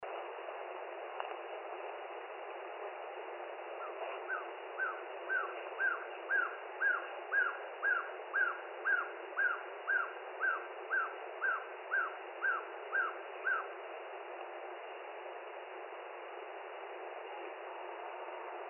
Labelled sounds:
Amazonian Trogon (Trogon ramonianus)
- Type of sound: song
- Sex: male
- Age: adult
- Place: Predio Aguas Claras, Villagarzón, Putumayo, Colombia
- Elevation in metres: 650
- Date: 2022-11-27 07:30